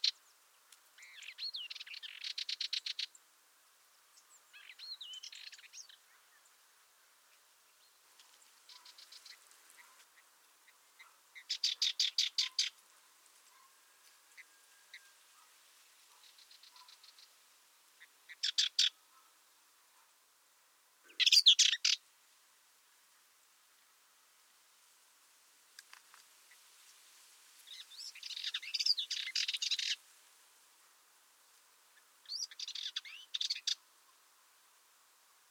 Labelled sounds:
Sardinian Warbler (Curruca melanocephala)